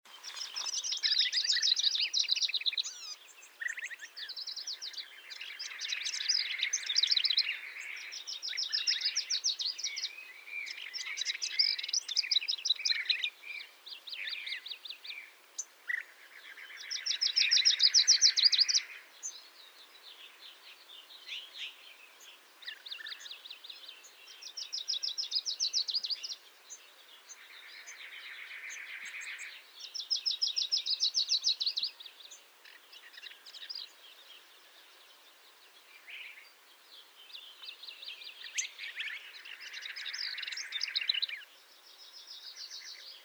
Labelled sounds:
House Wren (Troglodytes aedon)
- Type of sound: call, song
- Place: Portal, Arizona, United States
- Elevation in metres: 1400
- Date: 2015-05-08 05:20